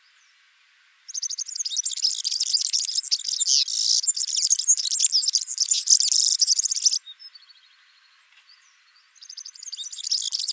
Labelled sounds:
European Serin (Serinus serinus)
- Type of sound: song